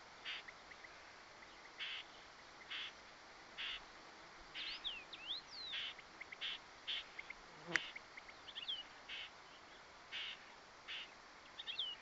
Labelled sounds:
Common Whitethroat (Curruca communis)
- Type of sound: alarm call